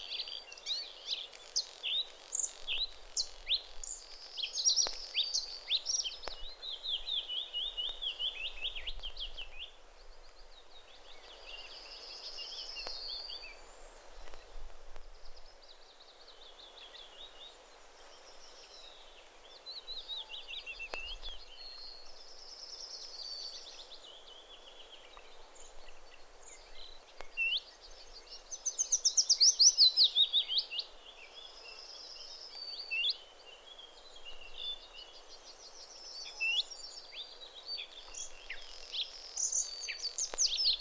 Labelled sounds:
Bluethroat (Luscinia svecica)
- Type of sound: song